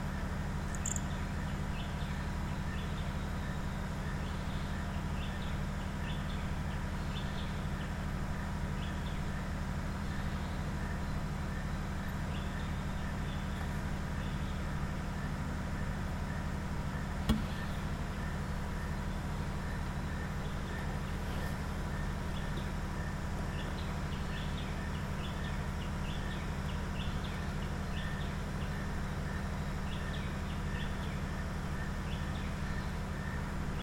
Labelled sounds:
Black-and-white Shrike-flycatcher (Bias musicus)